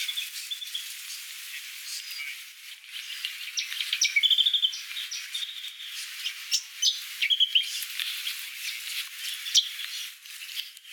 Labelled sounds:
Brown Honeyeater (Lichmera indistincta)
- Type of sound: call